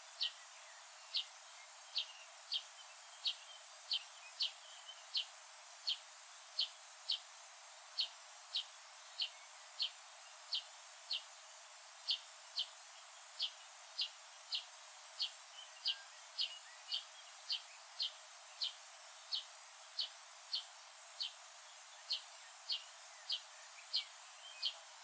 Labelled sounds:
Eurasian Tree Sparrow (Passer montanus)